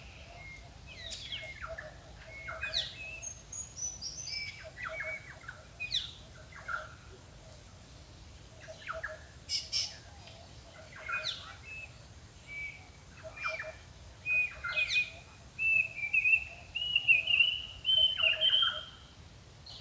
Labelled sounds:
Brush Cuckoo (Cacomantis variolosus)
- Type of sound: call
- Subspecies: variolosus
- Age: adult
- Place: East Point, Darwin Municipality, Northern Territory, Australia
- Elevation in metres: 20
- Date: 2021-10-30 07:41